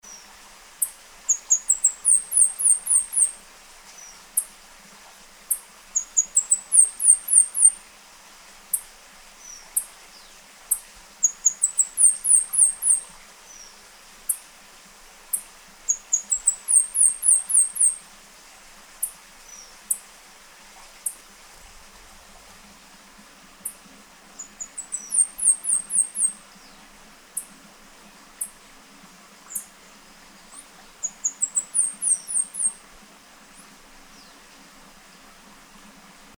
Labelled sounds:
Sao Francisco Sparrow (Arremon franciscanus)
- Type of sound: song
- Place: Palmeiras, Bahia, Brazil
- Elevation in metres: 750
- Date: 2016-04-06 09:00